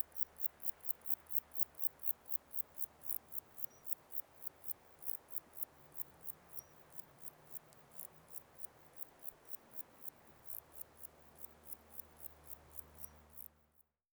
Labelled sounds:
Metrioptera saussuriana
- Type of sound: calling song